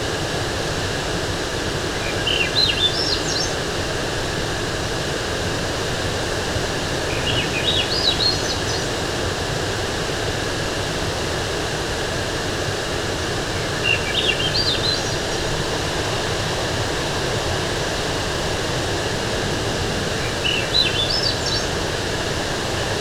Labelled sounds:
Swainson's Thrush (Catharus ustulatus)
- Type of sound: song